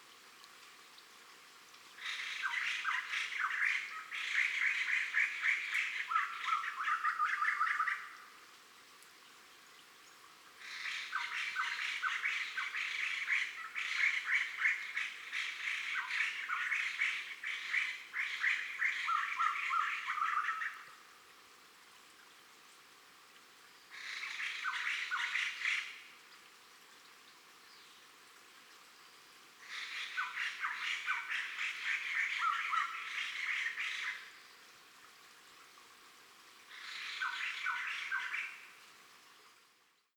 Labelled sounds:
White-crested Laughingthrush (Garrulax leucolophus)
- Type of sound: call